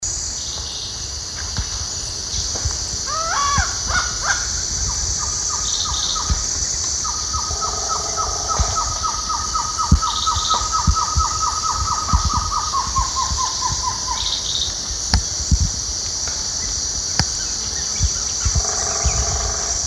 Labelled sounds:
Chestnut Woodpecker (Celeus elegans)
- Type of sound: call, drumming
- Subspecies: citreopygius
- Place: Orellana: 'Maxus' road km 37 (27 km SSE Pompeya), Ecuador
- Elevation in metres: 250
- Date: 1994-11-14 7:35